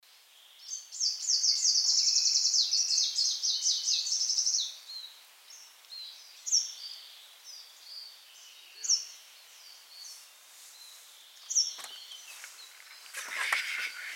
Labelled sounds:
Greenish Warbler (Phylloscopus trochiloides)
- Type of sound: call, song
- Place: Sorsele Municipality, Västerbottens län, Sweden
- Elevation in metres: 420
- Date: 2014-06-21 11:10